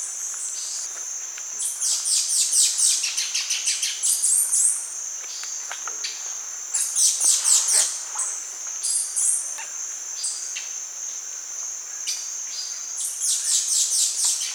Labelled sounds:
Grey-headed Tanager (Eucometis penicillata)